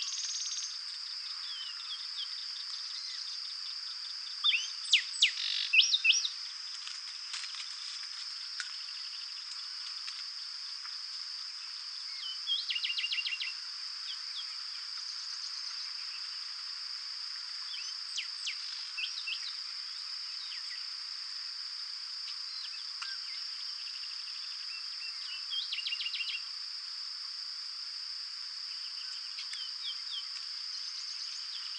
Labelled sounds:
Zapata Wren (Ferminia cerverai)